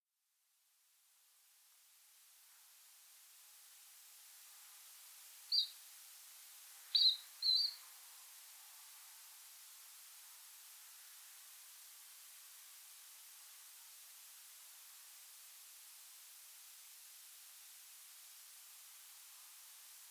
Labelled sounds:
Eurasian Coot (Fulica atra)
- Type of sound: flight call
- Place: Arnhem, Arnhem, Gelderland, Netherlands
- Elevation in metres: 10
- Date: 2017-09-19 02:25